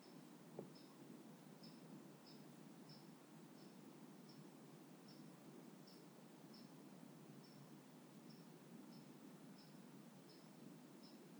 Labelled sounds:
Great Spotted Woodpecker (Dendrocopos major)
- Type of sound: alarm call
- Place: Bobingen / Schwettinger -in Bayern, Germany
- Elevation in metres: 516
- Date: 2020-11-01